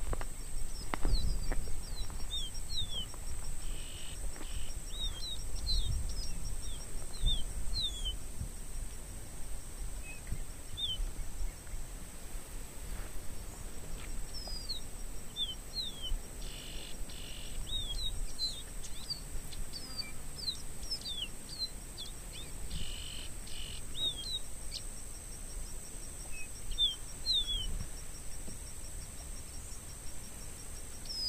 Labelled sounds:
Rufous-rumped Seedeater (Sporophila hypochroma)
- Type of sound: song